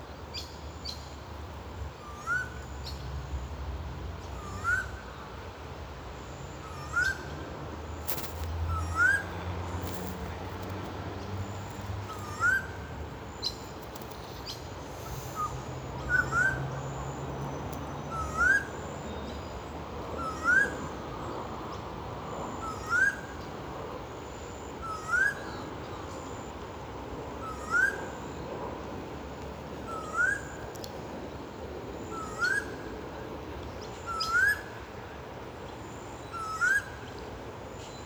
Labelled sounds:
Pacific Koel (Eudynamys orientalis)
- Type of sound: call